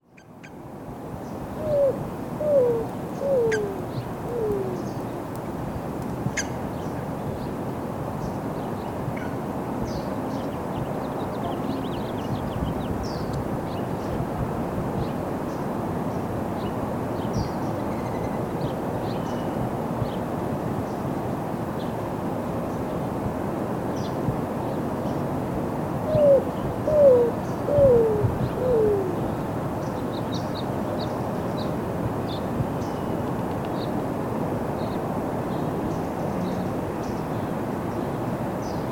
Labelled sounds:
Greater Roadrunner (Geococcyx californianus)
- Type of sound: song
- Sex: male
- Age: adult
- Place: Santa Cruz River s. of Starr Pass, Pima County, Arisona, United States
- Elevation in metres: 700
- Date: 2022-01-30 09:00
- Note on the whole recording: Male singing from the ground while exposing his back to the sun. Recorded on iPhone 8